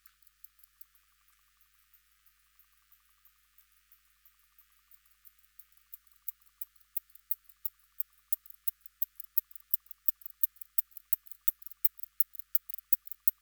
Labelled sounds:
Hvar Saw Bush-cricket (Barbitistes kaltenbachi)
- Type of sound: calling song